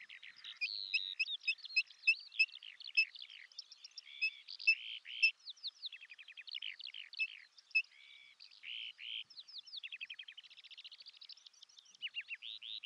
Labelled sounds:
Eurasian Dotterel (Charadrius morinellus)